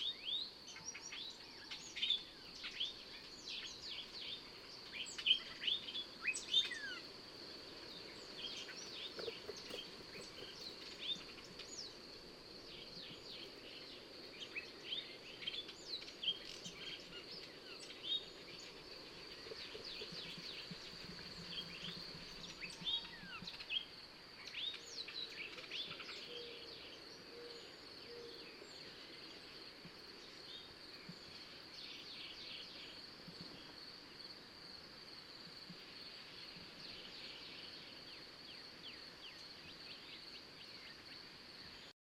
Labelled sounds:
Hooded Oriole (Icterus cucullatus)
- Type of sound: dawn song